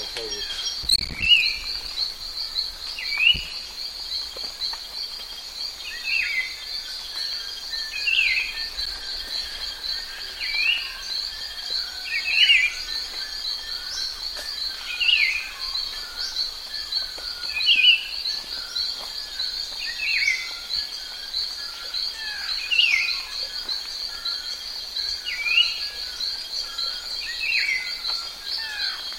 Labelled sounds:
Buff-throated Saltator (Saltator maximus)
- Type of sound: song
- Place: Lago Lindo, San Martin, Peru
- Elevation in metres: 650
- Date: 2014-05-21 07:00
- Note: Unseen bird in the canopy. IDed by Dan Lane